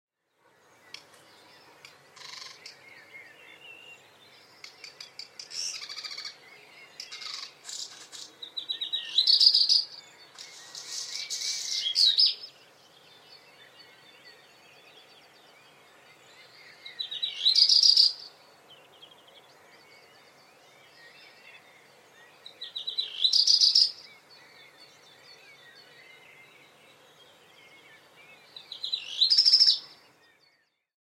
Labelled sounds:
Black Redstart (Phoenicurus ochruros)
- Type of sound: call, song
- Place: Cordes-sur-Ciel, Tarn, Occitanie, France
- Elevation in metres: 280
- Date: 2022-03-26 07:20
- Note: High-pass filtered. d100 + clippy em172 stereo